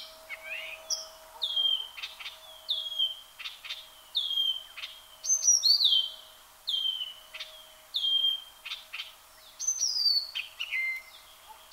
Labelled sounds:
Blyth's Reed Warbler (Acrocephalus dumetorum)